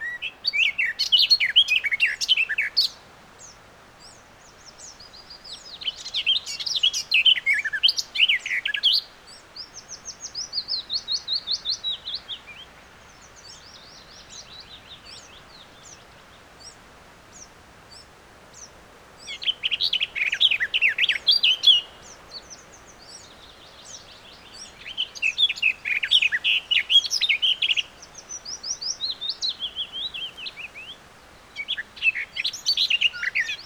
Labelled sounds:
Garden Warbler (Sylvia borin)